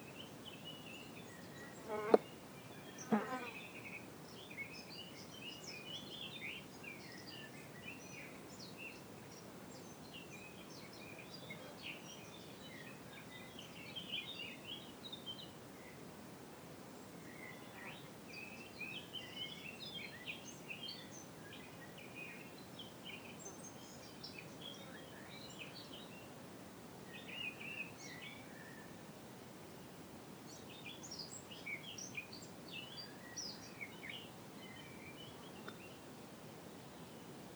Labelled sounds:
Eurasian Blackcap (Sylvia atricapilla)